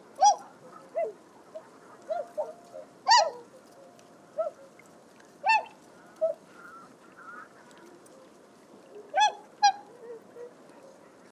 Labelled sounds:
Tundra Swan (Cygnus columbianus)
- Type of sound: alarm call